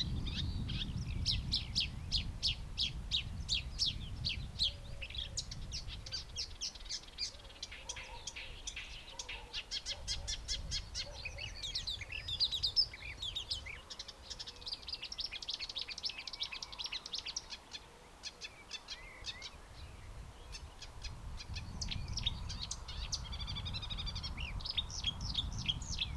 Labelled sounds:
Marsh Warbler (Acrocephalus palustris)
- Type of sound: song